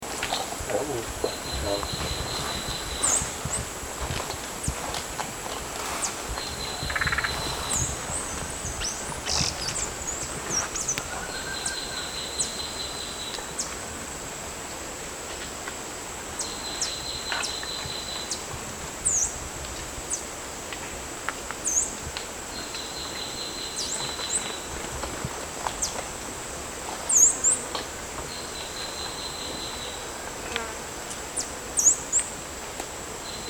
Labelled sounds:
Yellow-shouldered Grosbeak (Parkerthraustes humeralis)
- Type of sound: call, song
- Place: Rio Chandless - Parque Estadual Chandless, Manoel Urbano - Acre, Brazil
- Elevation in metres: 180
- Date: 2019-05-07 07:00